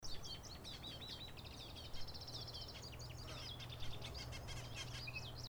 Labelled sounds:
Black Siskin (Spinus atratus)
- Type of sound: call
- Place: Azul Pampa, Jujuy, Argentina
- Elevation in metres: 3500
- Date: 2012-02-12 10:00